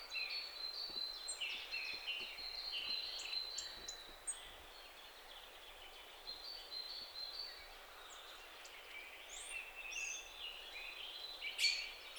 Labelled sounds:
Eurasian Nuthatch (Sitta europaea)